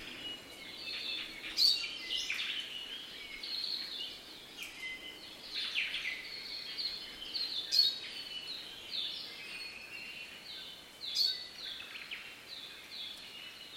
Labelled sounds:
Hawaii Creeper (Loxops mana)